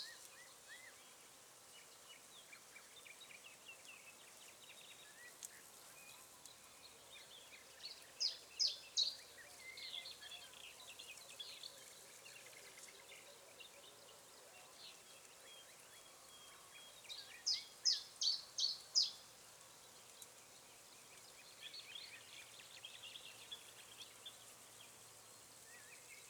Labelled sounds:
Common Chiffchaff (Phylloscopus collybita)
- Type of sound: song